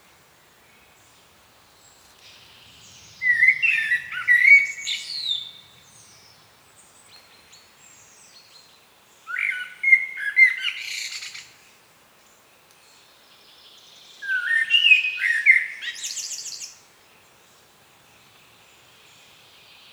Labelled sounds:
Common Blackbird (Turdus merula)
- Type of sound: song